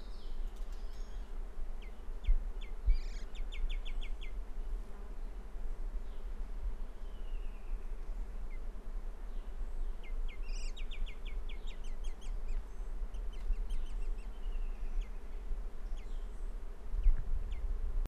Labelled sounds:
White-winged Becard (Pachyramphus polychopterus)
- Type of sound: song